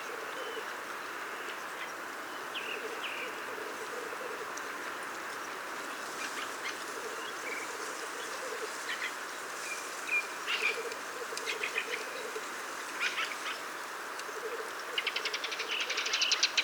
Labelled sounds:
Ring Ouzel (Turdus torquatus)
- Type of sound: song